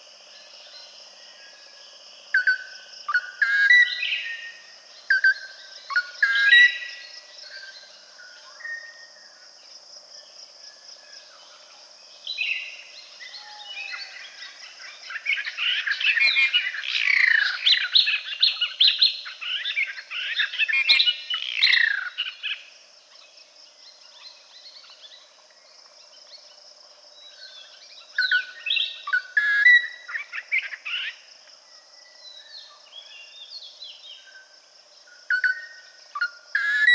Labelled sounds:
Greater Racket-tailed Drongo (Dicrurus paradiseus)